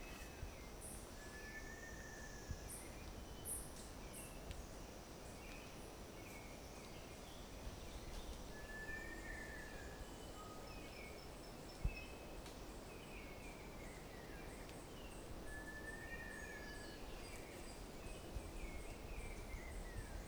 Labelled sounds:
Little Tinamou (Crypturellus soui)
- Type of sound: song